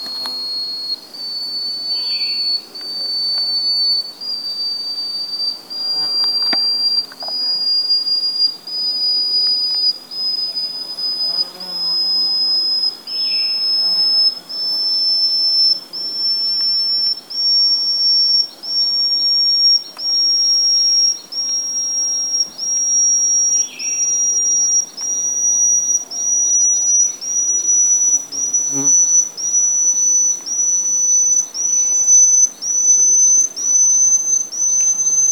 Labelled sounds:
Yellow-bellied Bush Warbler (Horornis acanthizoides)
- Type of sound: song
- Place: Xinyi Township, Nantou County, Taiwan Province, Taiwan
- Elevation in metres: 2500
- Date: 2017-05-29 11:00